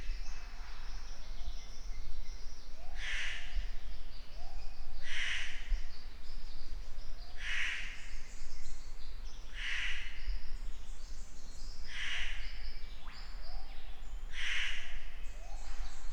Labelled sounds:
Satin Bowerbird (Ptilonorhynchus violaceus)
- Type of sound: call